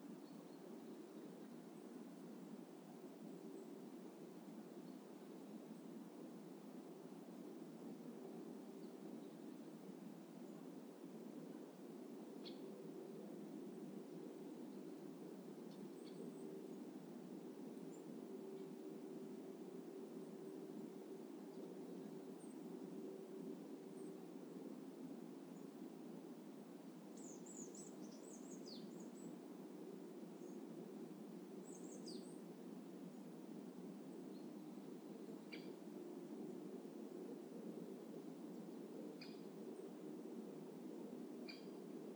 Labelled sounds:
Marsh Tit (Poecile palustris)